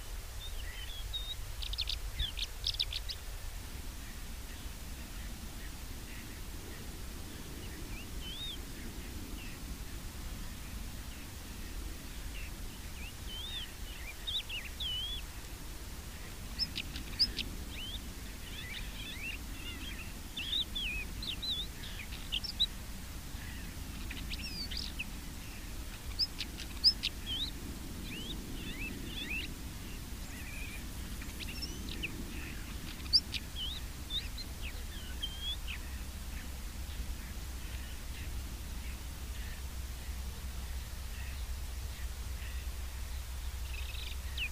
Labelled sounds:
Crested Lark (Galerida cristata)